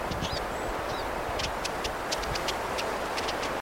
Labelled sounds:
Eurasian Siskin (Spinus spinus)
- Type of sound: flight call
- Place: Gedser, Kroghage, Denmark
- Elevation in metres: 3
- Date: 2017-11-04 07:14
- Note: Call of birds (flock) on migration Filtering option 'high pass' used in Audacity. In addition, a volume increase applied